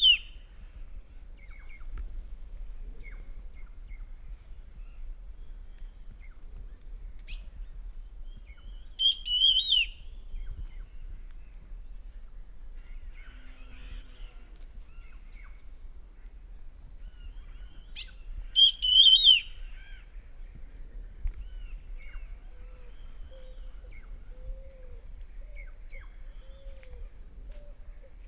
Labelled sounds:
Stripe-backed Antbird (Myrmorchilus strigilatus)